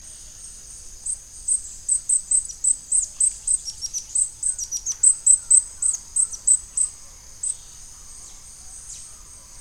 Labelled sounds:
Violet-headed Hummingbird (Klais guimeti)
- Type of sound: song
- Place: Palmichal area, Carabobo, Venezuela
- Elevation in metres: 600
- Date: 2000-08-13 09:00
- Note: ID certainty 100%. (Archiv. tape 116 side A track 38 seq. A)